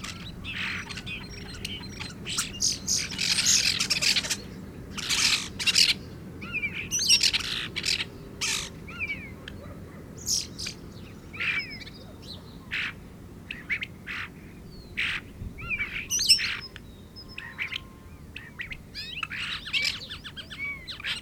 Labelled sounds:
Common Starling (Sturnus vulgaris)